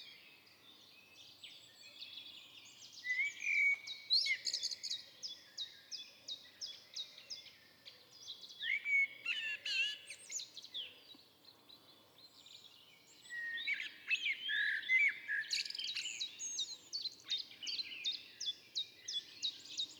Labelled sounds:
Common Blackbird (Turdus merula)
- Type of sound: song